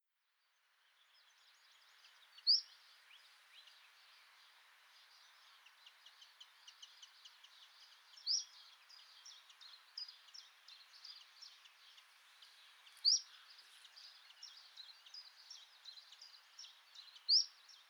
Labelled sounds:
Common Chiffchaff (Phylloscopus collybita)
- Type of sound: call
- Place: Arnhem, Arnhem, Gelderland, Netherlands
- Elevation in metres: 10
- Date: 2017-04-18 07:08
- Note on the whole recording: Unusual one syllable calls.. Seemed to be paired with normal male (P. c. collybita). At least 4 like these present here